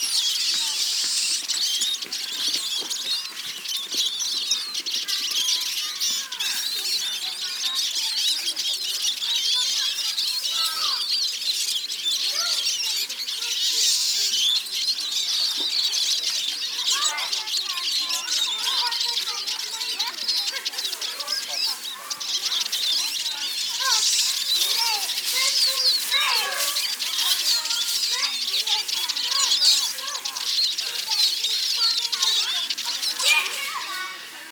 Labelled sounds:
Eurasian Siskin (Spinus spinus)